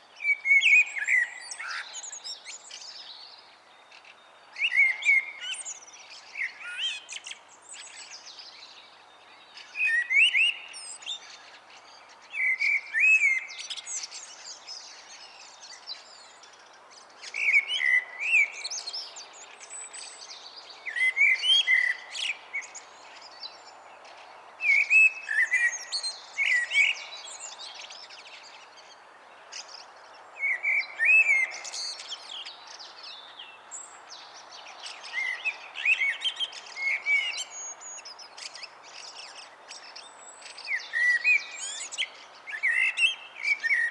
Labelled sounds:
Common Blackbird (Turdus merula)
- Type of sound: song